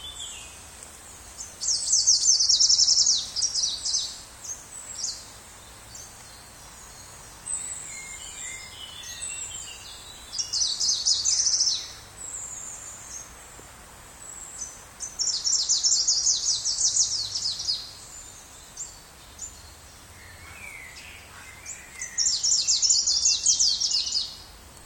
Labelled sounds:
Greenish Warbler (Phylloscopus trochiloides)
- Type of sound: song